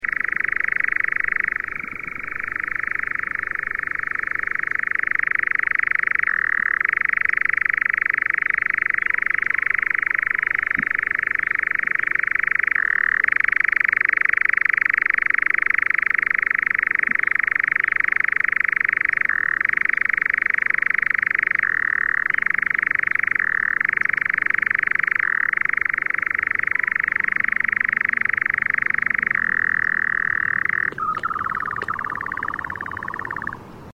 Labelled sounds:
European Nightjar (Caprimulgus europaeus)
- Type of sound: song, wingclaps
- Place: El Baix Llobregat (near Esparreguera), Barcelona, Catalunya, Spain
- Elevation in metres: 130
- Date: 2016-06-19 05:23